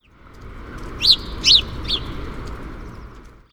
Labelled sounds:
House Sparrow (Passer domesticus)
- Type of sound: flight call
- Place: Tellervonkatu, City Center, Jyväskylä, Central Finland, Finland
- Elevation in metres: 100
- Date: 2010-03-28 07:00